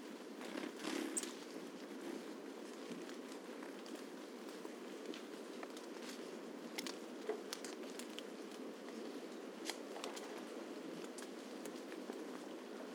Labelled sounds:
Sword-billed Hummingbird (Ensifera ensifera)
- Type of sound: call